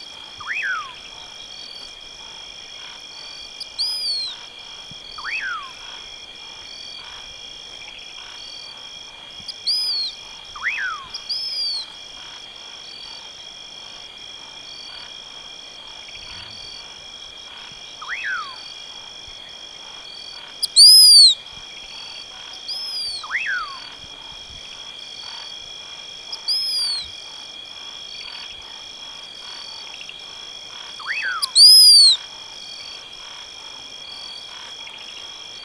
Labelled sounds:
Band-winged Nightjar (Systellura longirostris)
- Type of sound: song
- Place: Bosque La Meseta, Vereda San José de Suaita, Suaita, Santander, Colombia
- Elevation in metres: 1800
- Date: 2014-07-02 18:40
- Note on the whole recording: Reference: 1824